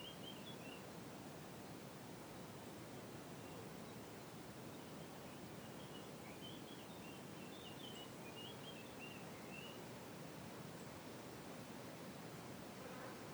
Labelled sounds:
Eurasian Blackcap (Sylvia atricapilla)